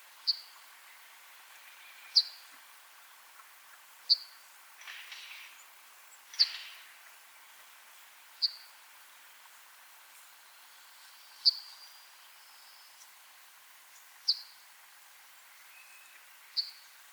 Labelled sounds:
Yellowhammer (Emberiza citrinella)
- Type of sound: call